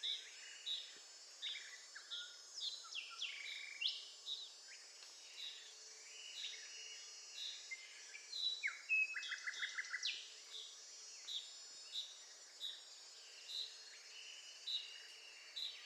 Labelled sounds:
Canyon Wren (Catherpes mexicanus)